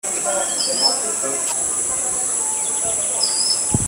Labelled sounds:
Ochre-lored Flatbill (Tolmomyias flaviventris)
- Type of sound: song
- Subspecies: aurulentus
- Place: La Marea, Darien, Panama
- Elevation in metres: 10
- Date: 2009-01-20